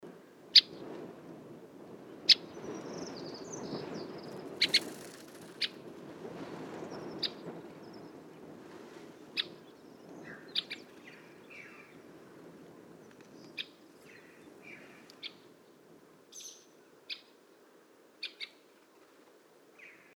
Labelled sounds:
Asian Rosy Finch (Leucosticte arctoa)
- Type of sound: call
- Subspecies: sushkini
- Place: Bayankhongorijn Khukh Nuur peak, Mongolia
- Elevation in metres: 3100
- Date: 2013-05-31 08:09